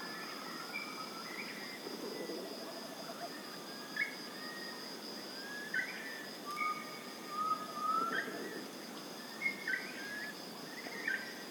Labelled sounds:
Small-billed Tinamou (Crypturellus parvirostris)
- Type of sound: song